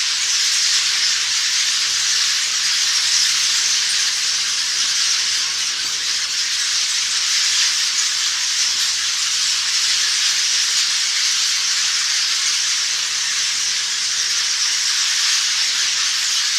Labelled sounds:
Plume-toed Swiftlet (Collocalia affinis)